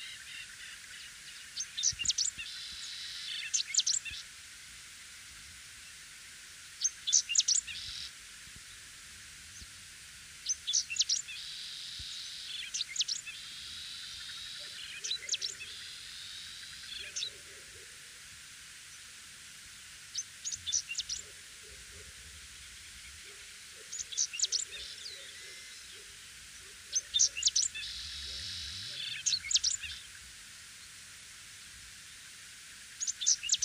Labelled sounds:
Correndera Pipit (Anthus correndera)
- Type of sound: nupcial